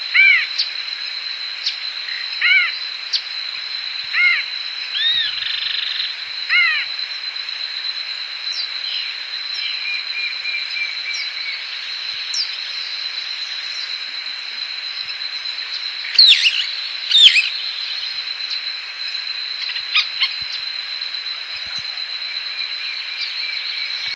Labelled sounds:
Rufous-capped Antshrike (Thamnophilus ruficapillus)
- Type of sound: call